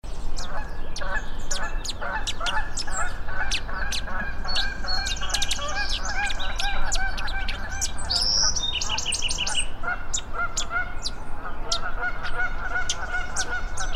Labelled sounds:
Sooty Fox Sparrow (Passerella unalaschcensis)
- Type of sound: call, song
- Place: Swan Lake, Victoria, Vancouver Island, BC, Canada
- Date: 2013-04-14 08:13